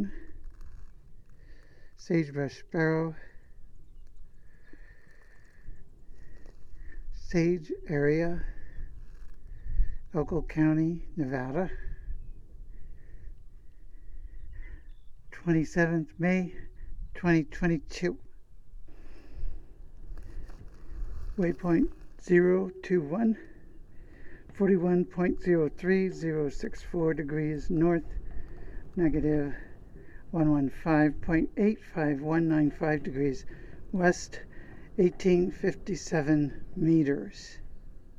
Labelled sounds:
Sagebrush Sparrow (Artemisiospiza nevadensis)